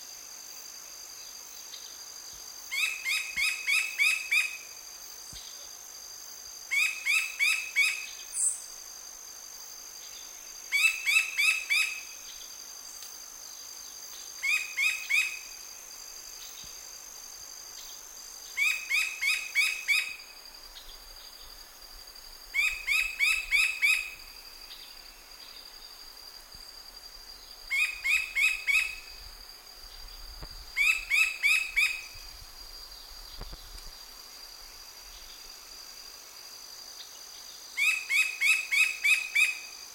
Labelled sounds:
Helmeted Woodpecker (Celeus galeatus)
- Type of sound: song